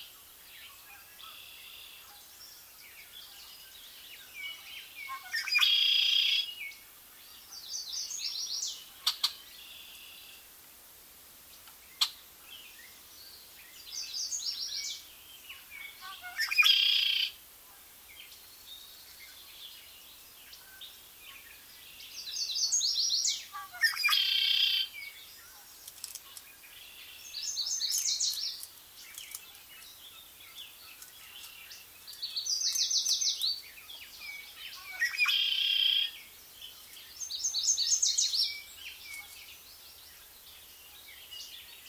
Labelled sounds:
Red-winged Blackbird (Agelaius phoeniceus)